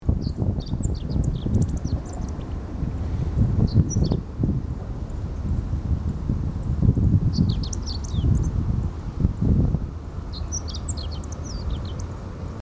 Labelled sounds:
Meadow Bunting (Emberiza cioides)
- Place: Jinshitan, Liaoning, China
- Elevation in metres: 10
- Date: 2011-11-11